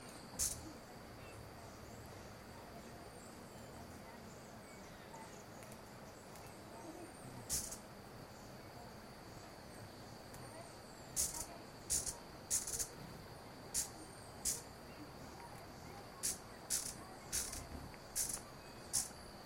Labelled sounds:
Green-breasted Mountaingem (Lampornis sybillae)
- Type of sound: call
- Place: Parque Nacional La Tigra, Francisco Morazan, Honduras
- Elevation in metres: 1850
- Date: 2010-09-10